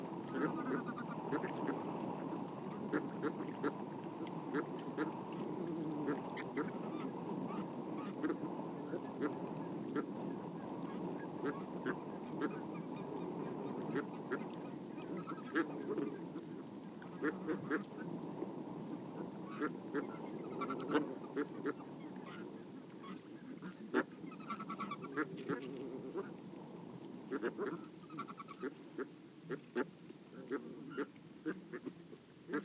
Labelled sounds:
Brant Goose (Branta bernicla)
- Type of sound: call
- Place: Longyearbyen, Spitsbergen, Norway
- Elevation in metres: 30
- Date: 2017-05-28 05:00
- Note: Telinga stereo Zoom H5